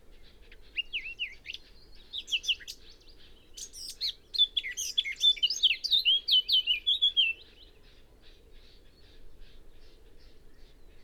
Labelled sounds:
Willow Warbler (Phylloscopus trochilus)
- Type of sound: song